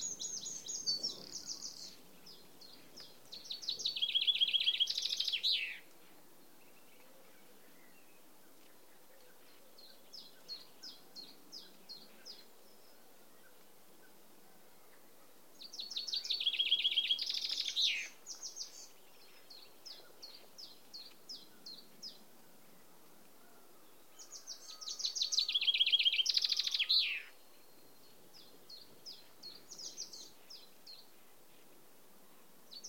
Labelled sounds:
Common Chaffinch (Fringilla coelebs)
- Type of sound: song